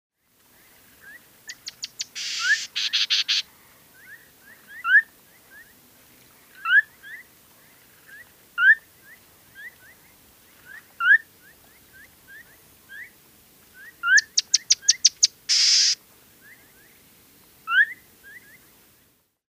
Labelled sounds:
Black-tailed Gnatcatcher (Polioptila melanura)
- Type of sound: call
- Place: Clark's Dry Lake, Borrego Springs, San Diego County, California, United States
- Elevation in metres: 170
- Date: 2013-02-27 09:14
- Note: hisses and chips